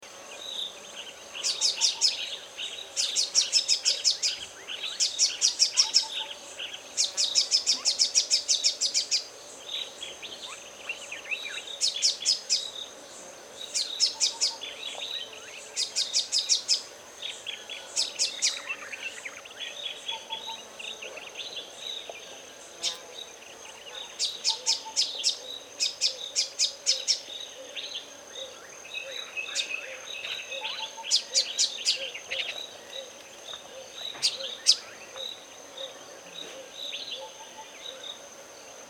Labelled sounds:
Southern Double-collared Sunbird (Cinnyris chalybeus)
- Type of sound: call
- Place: Kurisa Moya, Tzaneen, Limpopo, South Africa
- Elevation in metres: 1500
- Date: 2019-01-15 06:30